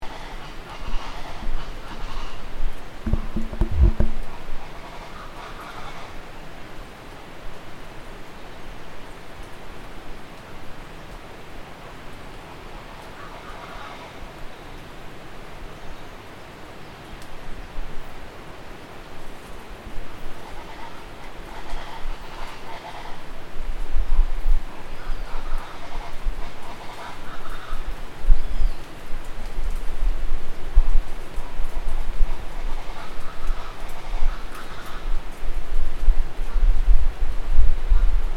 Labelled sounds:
Colombian Chachalaca (Ortalis columbiana)
- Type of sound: song
- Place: Liborina, Antioquia, Colombia
- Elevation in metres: 460
- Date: 2017-07-21 17:30
- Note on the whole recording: Same group of XC433493, but recorded from a different location( closer). Same habitat conditions